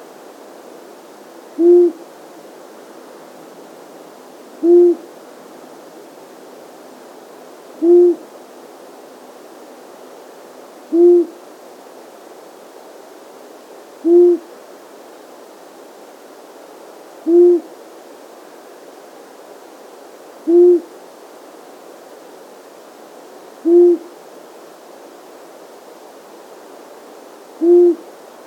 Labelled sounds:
Long-eared Owl (Asio otus)
- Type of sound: song